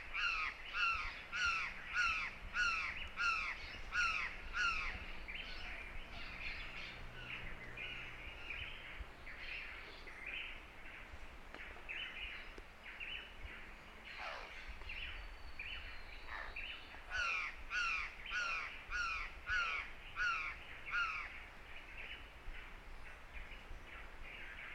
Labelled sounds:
Curl-crested Jay (Cyanocorax cristatellus)
- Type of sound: song